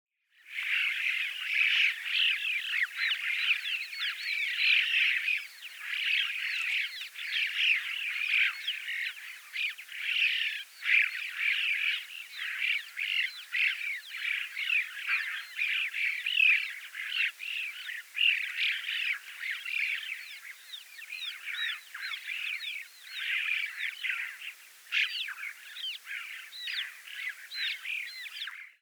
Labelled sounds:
Alpine Chough (Pyrrhocorax graculus)
- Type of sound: call
- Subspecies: forsythi
- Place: Between Observatory and Kosmostansia, Ile-Alatau NP, Almaty, Kazakhstan
- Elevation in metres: 2900
- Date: 2013-07-16 06:00
- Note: Calls of large group (200+)